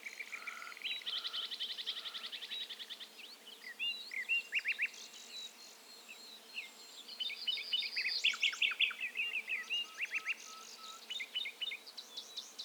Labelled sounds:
Common Nightingale (Luscinia megarhynchos)
- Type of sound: song